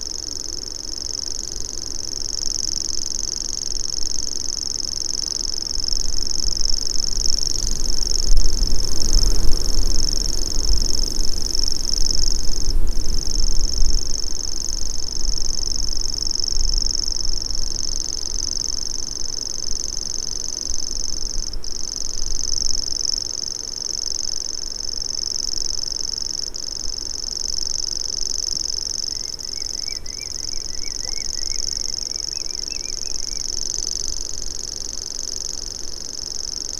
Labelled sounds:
Common Grasshopper Warbler (Locustella naevia)
- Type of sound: song